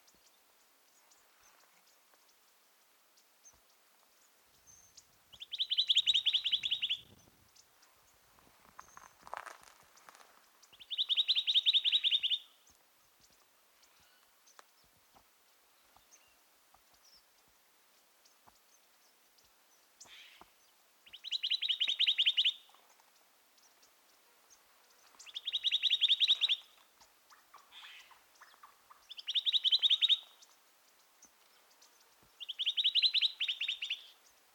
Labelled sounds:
Juniper Titmouse (Baeolophus ridgwayi)